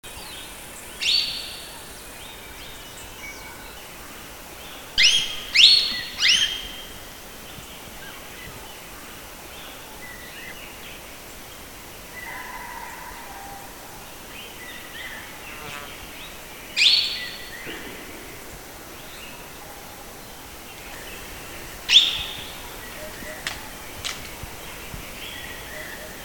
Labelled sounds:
Grey-headed Parakeet (Psittacula finschii)
- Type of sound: flight call
- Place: Mae Ping National Park Amphoe Li, Lamphun, Thailand
- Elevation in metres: 500
- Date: 2014-03-09 07:45